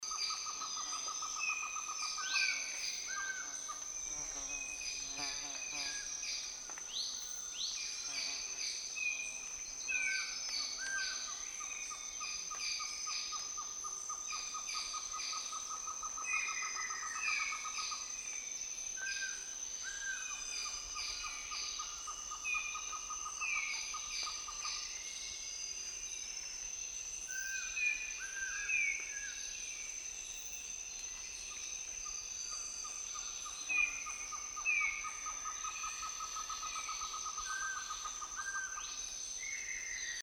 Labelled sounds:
Baird's Trogon (Trogon bairdii)
- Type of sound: song
- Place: El Chorogo, Puerto Armuelles, Chiriquí, Panama
- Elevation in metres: 500
- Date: 2011-03-07